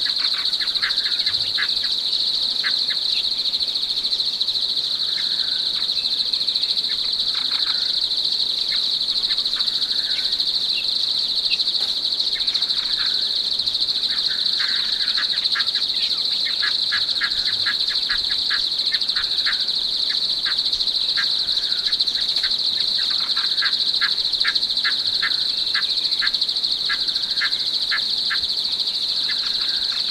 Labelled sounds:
Tanzanian Illadopsis (Illadopsis distans)